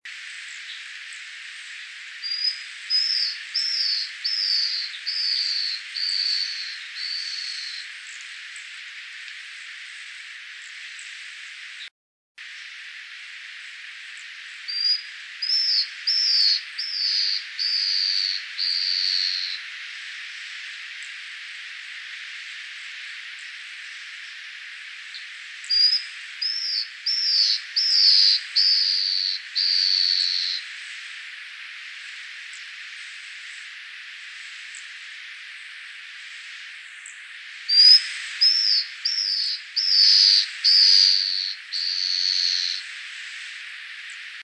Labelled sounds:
Scaled Antbird (Drymophila squamata)
- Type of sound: song
- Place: Fazenda Angelim, Ubatuba SP, Brazil
- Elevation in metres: 60
- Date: 1999-10-11 00:00